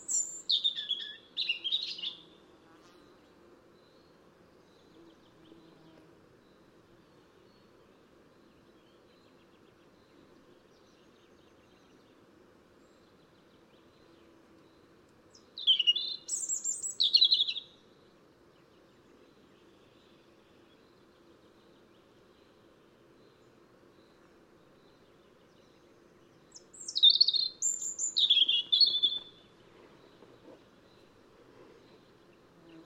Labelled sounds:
European Robin (Erithacus rubecula)
- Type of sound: song